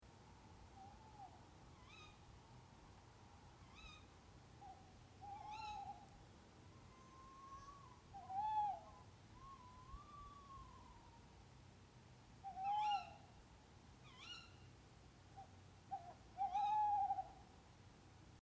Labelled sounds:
Tawny Owl (Strix aluco)
- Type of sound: call, duet
- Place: Great Britain (near Austwick), North Yorkshire, England, United Kingdom
- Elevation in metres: 150
- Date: 2022-12-26 22:30